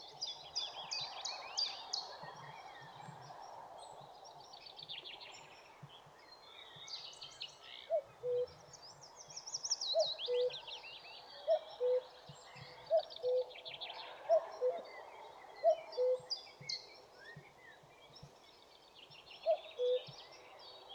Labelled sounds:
Common Cuckoo (Cuculus canorus)
- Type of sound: song